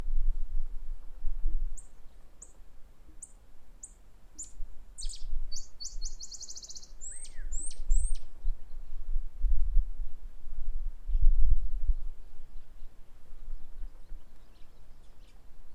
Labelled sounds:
Botteri's Sparrow (Peucaea botterii)
- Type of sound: song
- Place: Cerro del Águila, Morelia, Michoacán, Mexico
- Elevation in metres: 2000
- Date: 2016-08-30 10:00
- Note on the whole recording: Bird singing on a fence post at 25m distance from recorder. The area is a man-made open grassland habitat mixed with scrubby vegetation. The recording is a section from a longer recording and it maintains the natural interval among songs